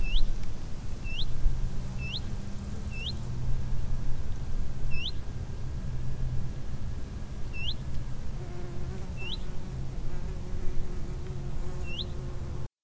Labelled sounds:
Common Redstart (Phoenicurus phoenicurus)
- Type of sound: call
- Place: Zollernalbkreis (near Dotternhausen), Tübingen, Baden-Württemberg, Germany
- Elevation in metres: 1000
- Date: 2013-08-31 09:30